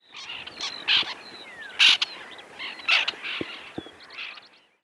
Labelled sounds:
White-winged Tern (Chlidonias leucopterus)
- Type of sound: call
- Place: Laskowicz, Poland
- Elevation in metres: 1
- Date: 2022-05-27 07:30